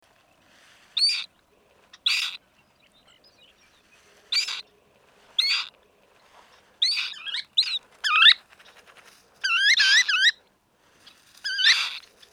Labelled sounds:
Stilt Sandpiper (Calidris himantopus)
- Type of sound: call
- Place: Dalton Highway, Mile 405 Pipeline Access Road, North Slope Borough, Alaska, United States
- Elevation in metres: 30
- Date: 2014-07-02 20:20
- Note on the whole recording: calls from a 2-3 day old chick in hand, and alarm calls from its parent (the same bird as in XC203565) nearby